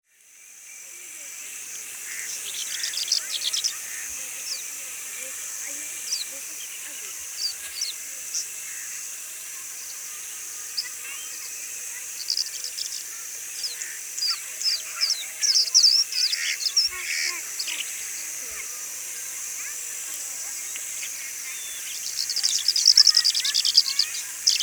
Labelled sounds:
Sand Lark (Alaudala raytal)
- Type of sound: song
- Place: Ganges crossing, India
- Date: 2003-11-18